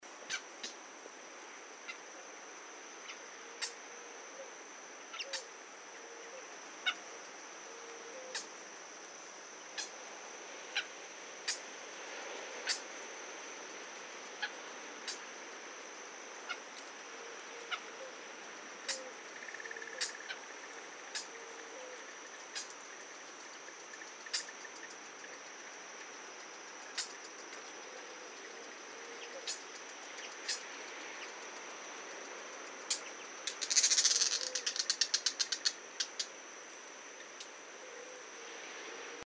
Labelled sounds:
Wren-like Rushbird (Phleocryptes melanops)
- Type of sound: call, song
- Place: Pantanos de Villa, Lima, Lima dept., Peru
- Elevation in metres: 0
- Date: 2015-06-21 10:30
- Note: Song and calls from an unseen bird buried in Typhus growth along edge of lagoon in response to playback in background of another target bird recording